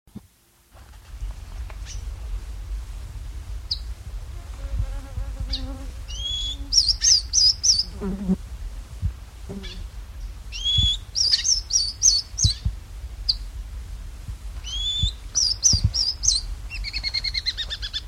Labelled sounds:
Tropical Gnatcatcher (Polioptila plumbea)
- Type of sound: song
- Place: 10km W of Sitio Grande, Bahia, Brazil
- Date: 2001-07-03 8:20